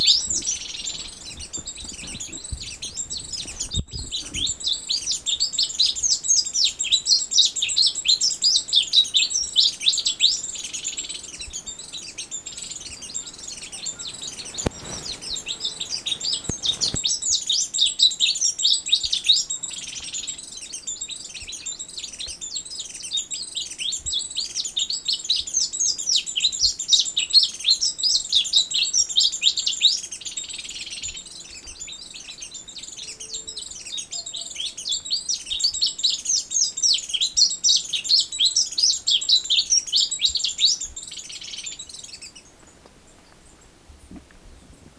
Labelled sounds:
Citrine Warbler (Myiothlypis luteoviridis)
- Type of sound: song
- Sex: female, male
- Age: adult
- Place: Cresta San Lorenzo, Amazonas, Peru
- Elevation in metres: 3100
- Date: 2022-11-17 07:30